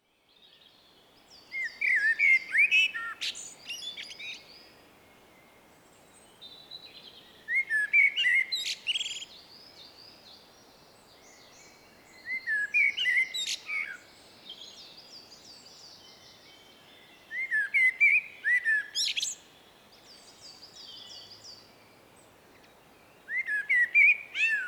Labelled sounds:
Common Blackbird (Turdus merula)
- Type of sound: song
- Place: Yarner Wood, Dartmoor, Devon, United Kingdom
- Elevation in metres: 115
- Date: 2012-04-15